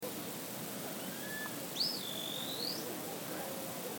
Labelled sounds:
Golden-browed Chat-Tyrant (Silvicultrix pulchella)
- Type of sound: song
- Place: Santuario Historico Machu Picchu, Urubamba, Cuzco, Peru
- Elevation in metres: 2900
- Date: 2019-08-19 08:00